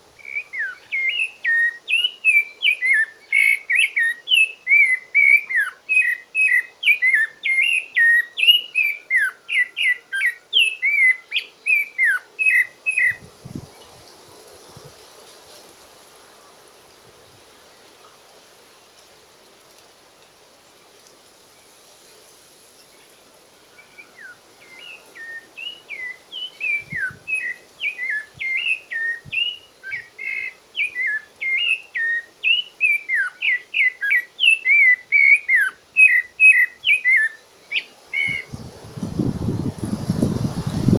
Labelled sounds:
Rufous-bellied Thrush (Turdus rufiventris)
- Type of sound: song